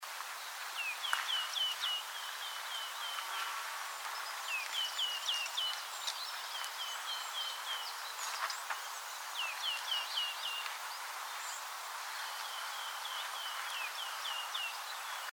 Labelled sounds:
Caspian Tit (Poecile hyrcanus)
- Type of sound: song
- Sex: male
- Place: Mastail, Lerik, Ardabil Province, Azerbaijan
- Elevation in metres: 1200
- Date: 2022-03-02 11:00